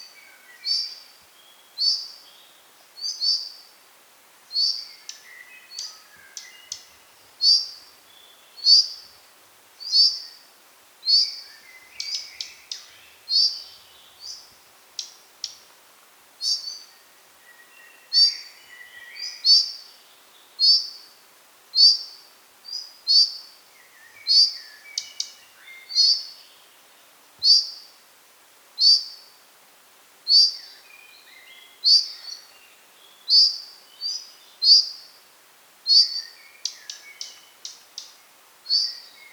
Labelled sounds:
Semicollared Flycatcher (Ficedula semitorquata)